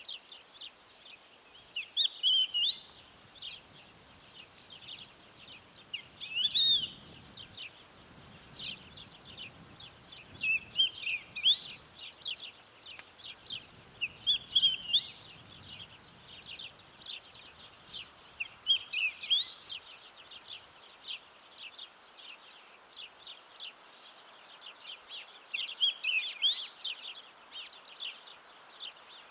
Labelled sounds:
Thekla's Lark (Galerida theklae)
- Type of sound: call